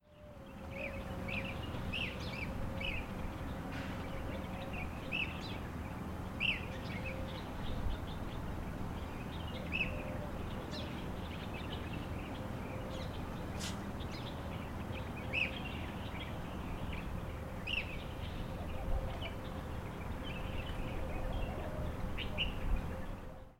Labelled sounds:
Blue-cheeked Bee-eater (Merops persicus)
- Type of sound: call
- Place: Abu Dhabi Golf Club, Abu Dhabi, United Arab Emirates
- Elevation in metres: 10
- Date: 2019-09-13 07:00
- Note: Several birds calling whilst perched in tall exotic trees on edge of course